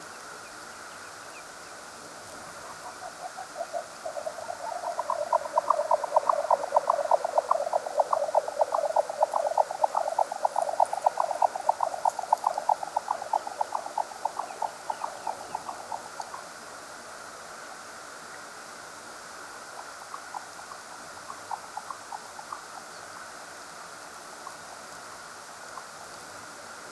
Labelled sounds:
Jack Snipe (Lymnocryptes minimus)
- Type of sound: flight call, song, Chantering call
- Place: Kautokeino, Kautokeino kommune, Troms og Finnmark, Norway
- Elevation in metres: 360
- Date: 2023-06-24 05:30